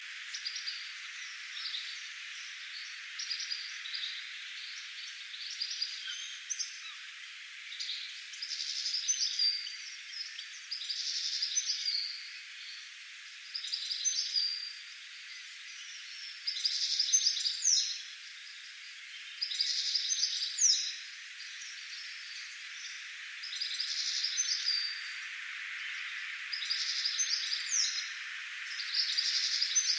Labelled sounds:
European Goldfinch (Carduelis carduelis)
- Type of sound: call, song
- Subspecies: britannica
- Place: Kensington Garden, London, England, United Kingdom
- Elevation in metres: 30
- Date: 2016-02-26 07:30
- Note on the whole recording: Zoom H6 & Røde VideoMicro Quick twittering song in the park